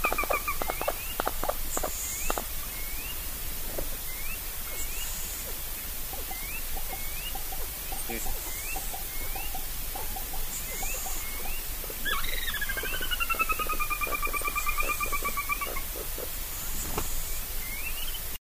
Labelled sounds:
Sora (Porzana carolina)